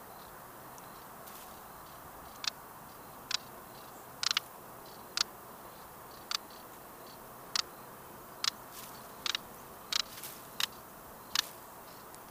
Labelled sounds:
Wrentit (Chamaea fasciata)
- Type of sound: call